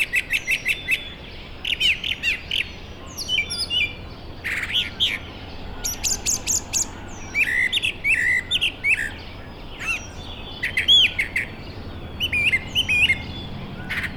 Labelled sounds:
Brown Thrasher (Toxostoma rufum)
- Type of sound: song